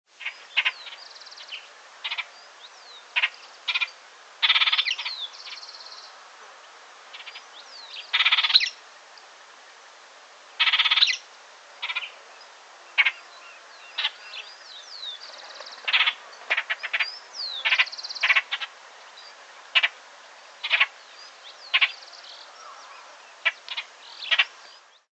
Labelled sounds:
Brown-and-yellow Marshbird (Pseudoleistes virescens)
- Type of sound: song
- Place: Saladillo, Buenos Aires, Argentina